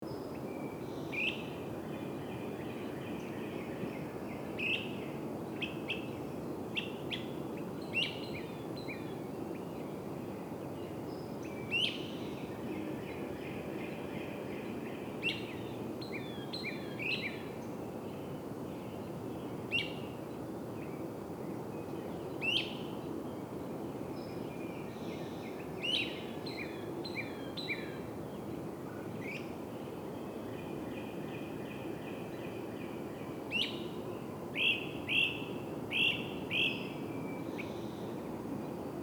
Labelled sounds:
Great Crested Flycatcher (Myiarchus crinitus)
- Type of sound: call
- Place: Louisville, Jefferson County, Kentucky, United States
- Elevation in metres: 140
- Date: 2021-05-19 09:30